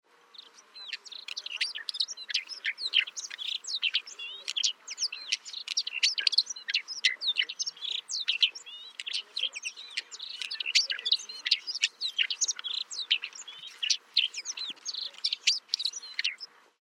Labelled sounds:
Alpine Accentor (Prunella collaris)
- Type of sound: song, subsong
- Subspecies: collaris
- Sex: male
- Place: Sölden, Imst, Tirol, Austria
- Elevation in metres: 2100
- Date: 2020-02-19 12:00
- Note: Rather subsong